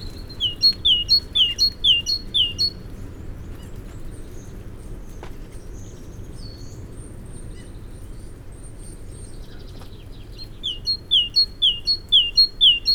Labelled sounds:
Great Tit (Parus major)
- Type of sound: song